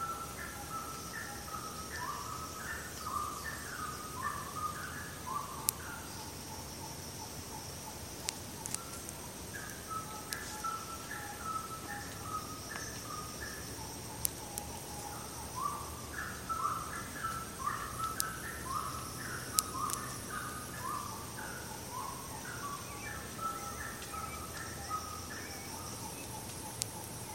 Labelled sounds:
Grey-cowled Wood Rail (Aramides cajaneus)
- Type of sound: song